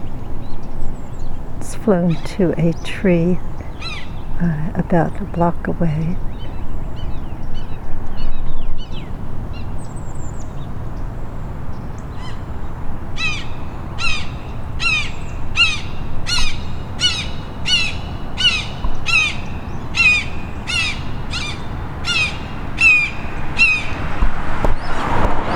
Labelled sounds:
Red-shouldered Hawk (Buteo lineatus)
- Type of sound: call